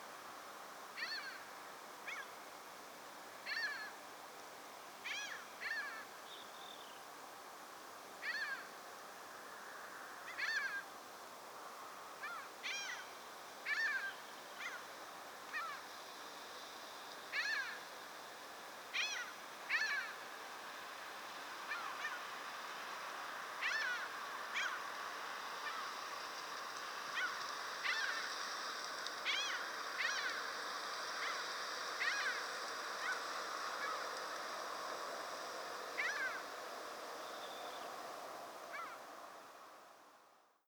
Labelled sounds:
Mediterranean Gull (Ichthyaetus melanocephalus)
- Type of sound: nocturnal flight call